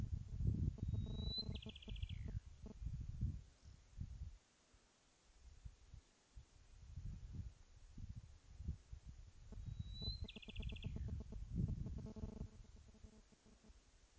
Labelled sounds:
African Rock Pipit (Anthus crenatus)
- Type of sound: song
- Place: Sandymountpark berghut hang, Fauresmith, Free State, South Africa
- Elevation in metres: 1400
- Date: 2017-12-07 04:00